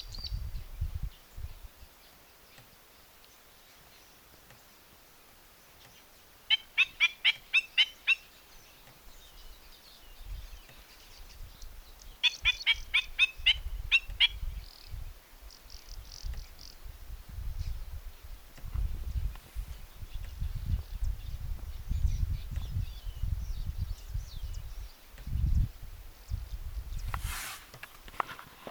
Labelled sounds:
Black-winged Stilt (Himantopus himantopus)
- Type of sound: call